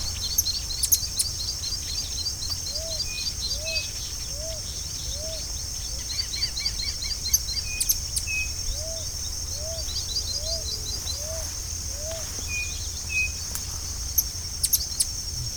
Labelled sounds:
White-crested Tyrannulet (Serpophaga subcristata)
- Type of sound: song
- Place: Lagoa de Sombrio, Balneário Gaivota, State of Santa Catarina, Brazil
- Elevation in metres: 0
- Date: 2014-10-24 10:30